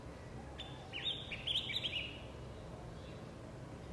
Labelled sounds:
Collared Finchbill (Spizixos semitorques)
- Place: Shangrao Shi, Jiangxi Sheng, China
- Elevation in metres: 70
- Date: 2021-02-14 11:30